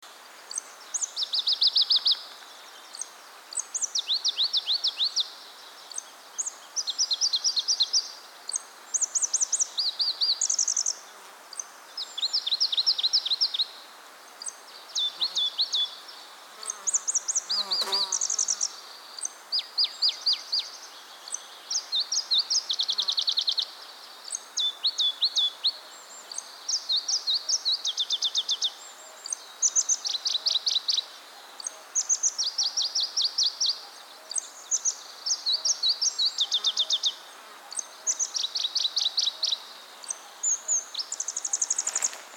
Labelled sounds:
Pallas's Leaf Warbler (Phylloscopus proregulus)
- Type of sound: song
- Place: Vaninskiy rayon, Khabarovsk Krai, Russian Federation
- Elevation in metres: 50
- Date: 2013-06-15 14:00